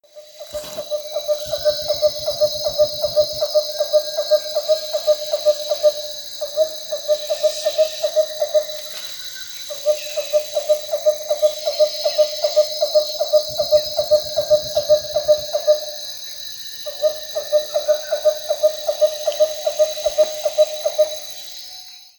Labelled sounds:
Golden-whiskered Barbet (Psilopogon chrysopogon)
- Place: Krung Ching, Khao Luang National Park, Thailand
- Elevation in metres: 260
- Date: 2023-01-31 08:00